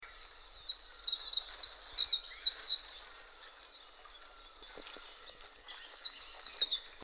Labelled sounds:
Verditer Flycatcher (Eumyias thalassinus)
- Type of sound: song
- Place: Dzulekie, Kohima, Nagaland, India
- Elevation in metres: 1700
- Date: 2015-05-08 10:00